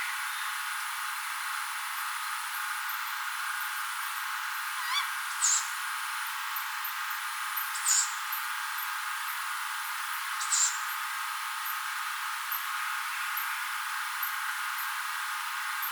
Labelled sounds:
Tawny Owl (Strix aluco)